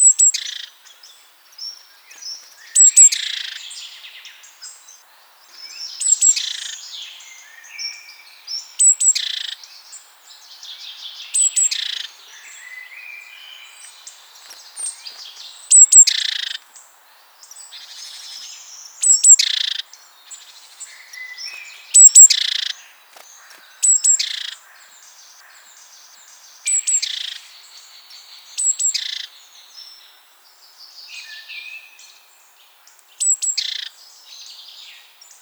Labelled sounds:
Great Tit (Parus major)
- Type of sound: alarm call